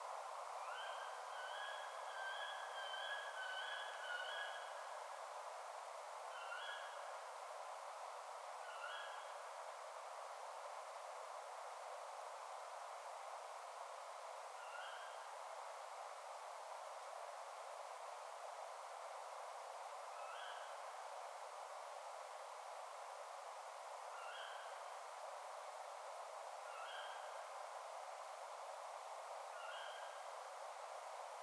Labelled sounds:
Tawny Owl (Strix aluco)
- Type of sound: call
- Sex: female
- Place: Augsburg, Bavarian Swabia, Bavaria, Germany
- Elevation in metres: 500
- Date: 2015-09-13 23:00
- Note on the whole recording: at the edge of mixed forest -- sound was trapped